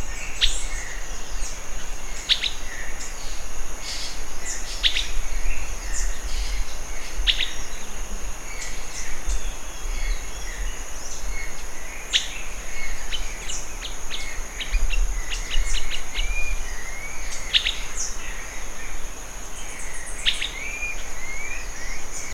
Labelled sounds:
Streaked Flycatcher (Myiodynastes maculatus)
- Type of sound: call